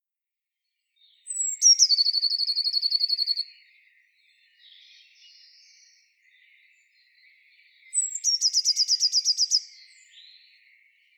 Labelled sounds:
Eurasian Blue Tit (Cyanistes caeruleus)
- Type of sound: song
- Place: Essen-Werden, Ruhrgebiet, Nordrhein-Westfalen, Germany
- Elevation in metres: 70
- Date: 2016-04-09 06:00